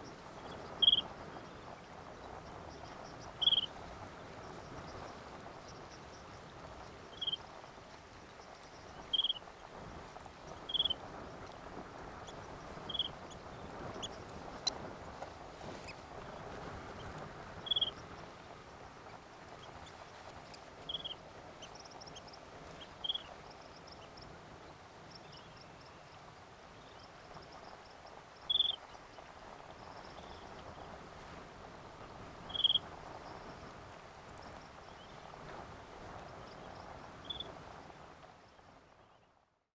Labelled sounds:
Lesser Sand Plover (Charadrius mongolus)